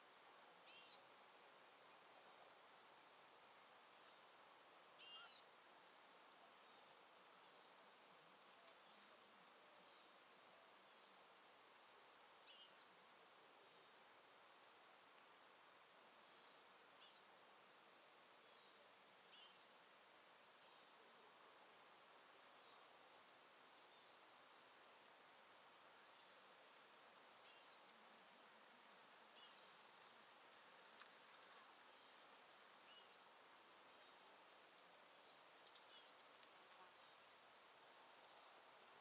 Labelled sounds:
Masked Gnatcatcher (Polioptila dumicola)
- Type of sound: call
- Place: UCDB campus, Campo Grande, Mato Grosso do Sul, Brazil
- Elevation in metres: 650
- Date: 2017-04-09 09:30
- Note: Calling from dense thicket at edge of college campus in outskirts of urban city. Recording high-pass filtered